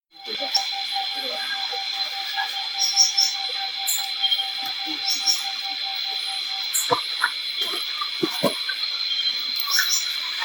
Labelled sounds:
Rufescent Screech Owl (Megascops ingens)
- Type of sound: song
- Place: Reserva ProAves Arrierito Antioqueño, Anorí, Antioquia, Colombia
- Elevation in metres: 1700
- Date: 2021-11-06 17:30